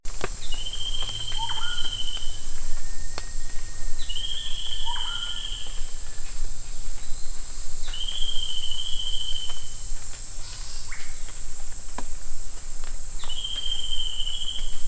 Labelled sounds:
Trilling Gnatwren (Ramphocaenus melanurus)
- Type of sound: song
- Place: Pipeline Road, Soberania National Park, Panama
- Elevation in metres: 70
- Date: 2018-07-03 07:53